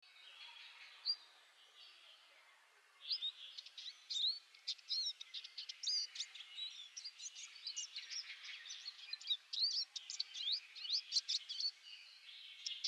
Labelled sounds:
Eurasian Siskin (Spinus spinus)
- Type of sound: song
- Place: Yexie, Songjiang, Shanghai, China
- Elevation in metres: 0
- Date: 2022-03-05 08:43